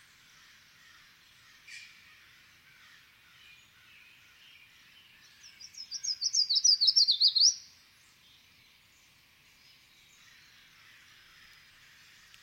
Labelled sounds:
Yellow-throated Warbler (Setophaga dominica)
- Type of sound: song